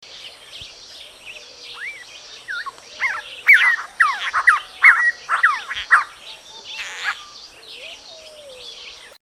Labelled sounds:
Rufous-backed Wren (Campylorhynchus capistratus)
- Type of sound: song
- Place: Finca Daniel, Costa Rica
- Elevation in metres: 600
- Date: 2002-07-17